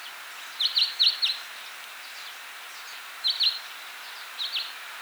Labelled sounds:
House Finch (Haemorhous mexicanus)
- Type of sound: call
- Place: Estes Park, Larimer County, Colorado, United States
- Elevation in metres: 2300
- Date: 2016-07-29 16:05
- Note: Pair seen in Ponderosa pines at YMCA of the Rockies. Bird originally ID'd as Violet-green Swallow, but House Finch eventually seen